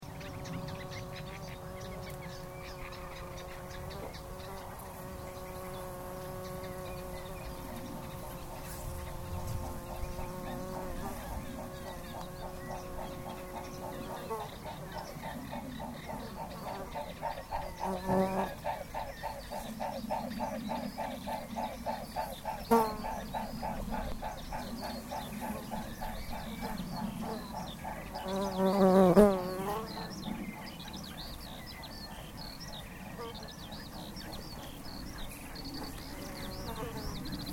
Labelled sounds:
Mute Swan (Cygnus olor)
- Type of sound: wing beat
- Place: Saulgé, Vienne, Aquitaine-Limousin-Poitou-Charentes, France
- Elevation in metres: 120
- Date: 2016-06-06 11:00